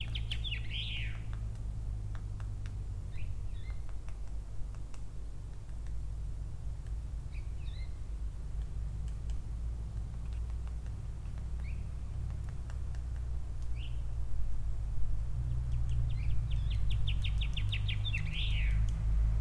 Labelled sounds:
Tenerife Blue Chaffinch (Fringilla teydea)
- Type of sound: call, song
- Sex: male
- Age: adult
- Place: Ramón Caminero recreational area (La Orotava), Tenerife, Canary Islands, Spain
- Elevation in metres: 1600
- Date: 2024-02-14 13:00
- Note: During the recording, some cars were passing by a nearby road. There were at least two birds (both males) in the area